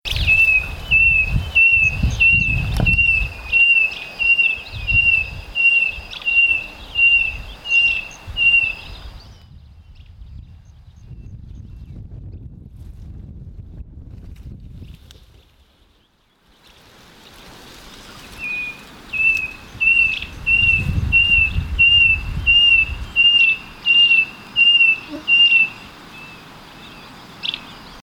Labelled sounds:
Brushland Tinamou (Nothoprocta cinerascens)
- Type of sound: song
- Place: Luis Calvo, Departamento de Chuquisaca, Bolivia
- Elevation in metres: 380
- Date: 2018-12-10 16:35